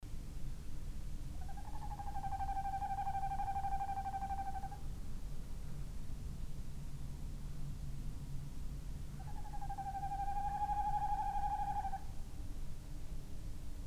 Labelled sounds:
Tawny Owl (Strix aluco)
- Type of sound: call
- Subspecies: sylvatica
- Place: Ryedale District, (near Helperthorpe), North Yorkshire, England, United Kingdom
- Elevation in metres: 70
- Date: 2019-09-20 01:23